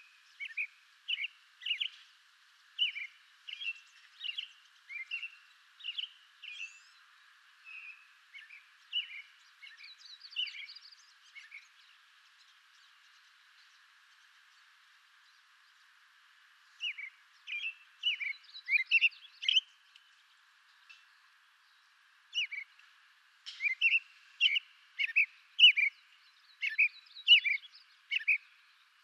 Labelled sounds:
American Robin (Turdus migratorius)
- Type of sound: song